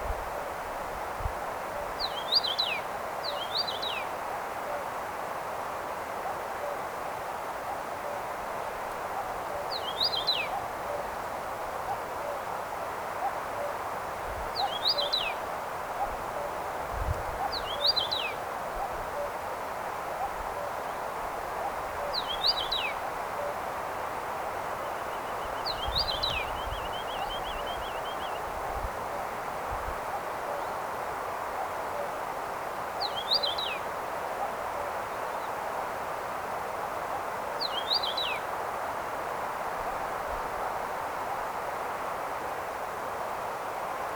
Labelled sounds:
Common Rosefinch (Carpodacus erythrinus)
- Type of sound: song